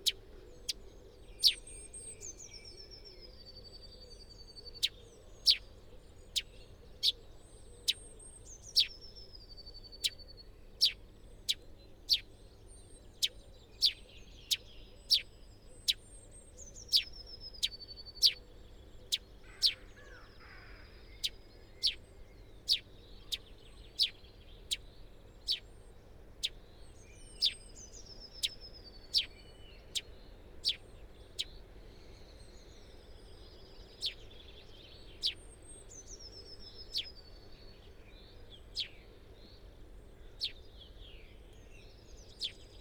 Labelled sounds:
Eurasian Tree Sparrow (Passer montanus)
- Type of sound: song